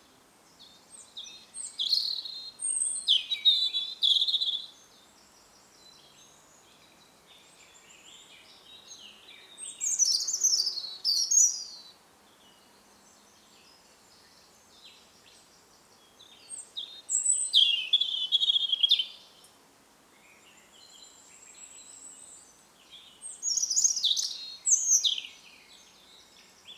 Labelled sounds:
European Robin (Erithacus rubecula)
- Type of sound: song